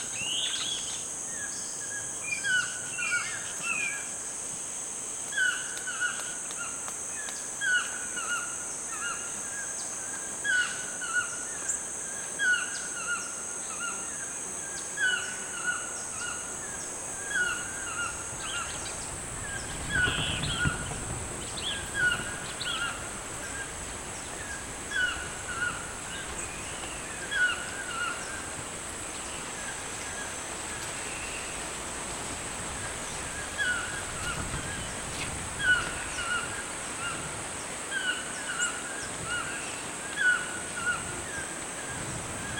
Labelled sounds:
Yellow-throated Toucan (Ramphastos ambiguus)
- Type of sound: song